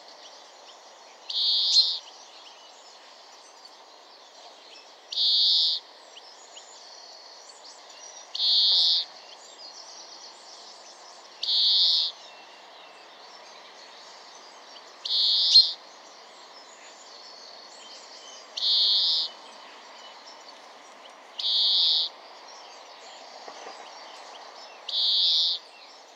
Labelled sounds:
European Greenfinch (Chloris chloris)
- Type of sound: call